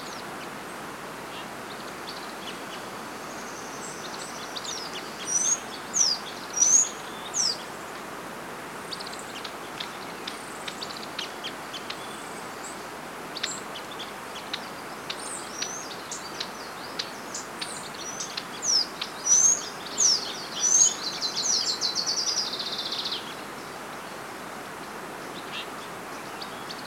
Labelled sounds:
Black-capped Hemispingus (Kleinothraupis atropileus)
- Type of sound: song